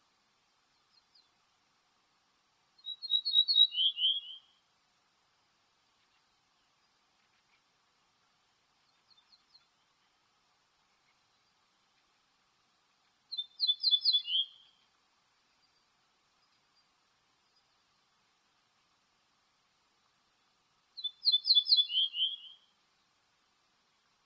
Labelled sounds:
Ortolan Bunting (Emberiza hortulana)
- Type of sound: song